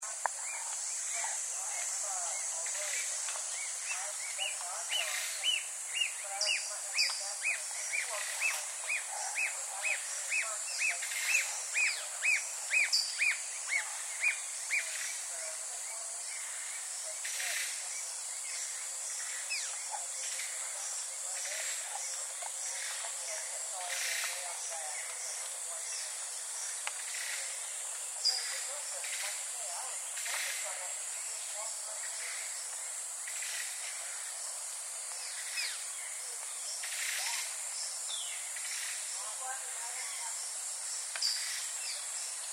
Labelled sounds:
Brown Nunlet (Nonnula brunnea)
- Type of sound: song
- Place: Providencia Trail, Parque Nacional Yasuni, Orellana, Ecuador
- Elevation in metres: 250
- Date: 2010-02-17 11:20
- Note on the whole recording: Response to playback from a pair of birds (female? on mic) about 5-7m up. After additional playback (edited out), they started to give agitated multi-note calls. In vegetation overhanging lower wet-floored forest amid hilly terra firme